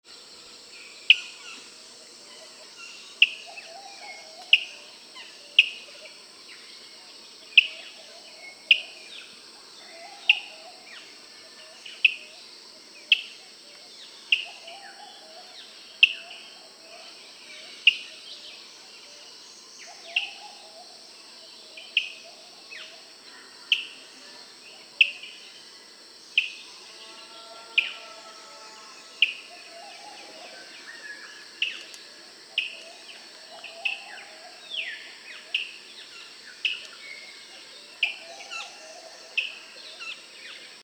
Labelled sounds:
Graceful Honeyeater (Microptilotis gracilis)
- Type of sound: Call
- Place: Kingfisher Park Julatten, Atherton Tableland Qld, Australia
- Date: 2011-12-24 06:01